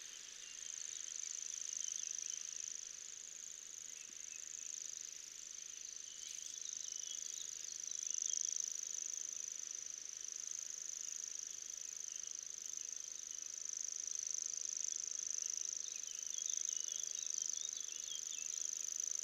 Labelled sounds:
Common Grasshopper Warbler (Locustella naevia)
- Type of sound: song